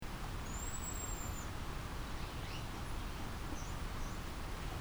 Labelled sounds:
Barred Fruiteater (Pipreola arcuata)
- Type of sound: song
- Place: La Granja minecamp, Chotas, Cajamarca, Peru
- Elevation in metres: 2200
- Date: 2008-08-04 12:30